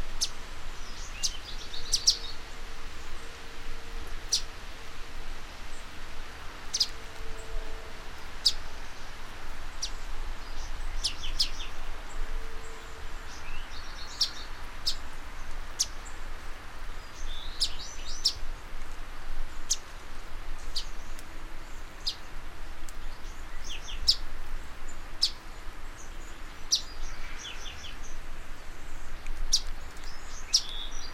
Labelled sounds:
American Yellow Warbler (Setophaga aestiva)
- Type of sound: call